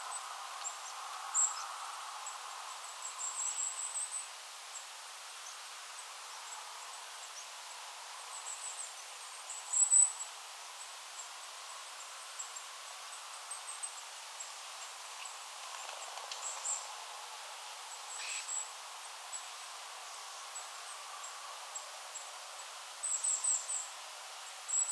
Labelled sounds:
Goldcrest (Regulus regulus)